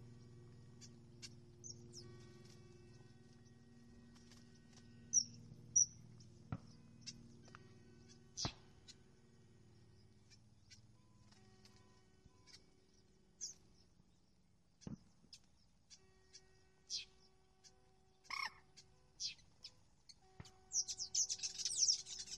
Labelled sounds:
Black-headed Weaver (Ploceus melanocephalus)